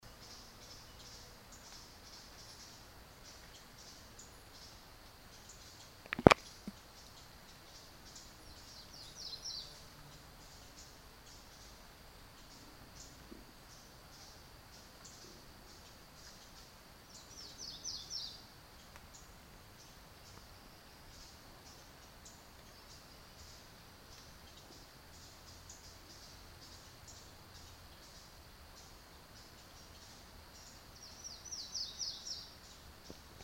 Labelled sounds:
Slate-throated Whitestart (Myioborus miniatus)
- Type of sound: flight call, song
- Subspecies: connectens
- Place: Reserva Guajiquiro, La Paz, Honduras
- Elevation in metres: 2100
- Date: 2015-12-15 06:30